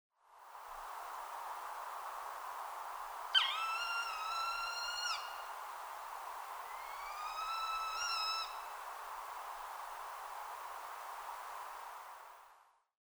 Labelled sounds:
Northern Saw-whet Owl (Aegolius acadicus)
- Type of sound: call
- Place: Huntingdon Valley, PA, United States
- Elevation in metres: 50
- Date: 2013-02-28 00:09